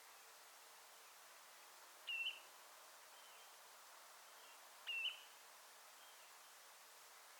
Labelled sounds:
Common Ringed Plover (Charadrius hiaticula)
- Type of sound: flight call
- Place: Reville, Manche, Normandie, France
- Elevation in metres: 10
- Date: 2020-09-29 07:00